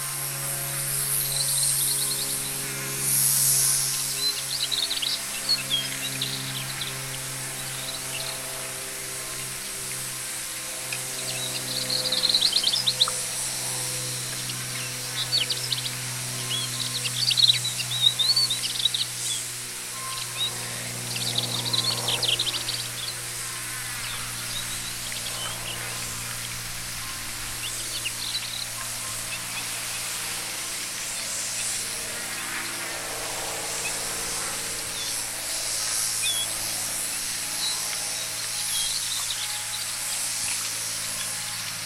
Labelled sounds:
Marmora's Warbler (Curruca sarda)
- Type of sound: song
- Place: Col de Saint-Eustache, Corse-du-Sud, Corse, France
- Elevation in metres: 800
- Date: 2016-07-21 12:00
- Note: Macchia/garigue. Potentially same bird as in XC327966, XC328071